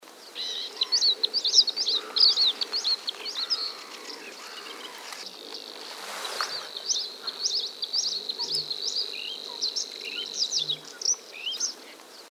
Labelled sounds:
Bluethroat (Luscinia svecica)
- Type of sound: song
- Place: Okunica, Western Pomerania, Poland
- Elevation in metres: 10
- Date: 2022-04-29 08:00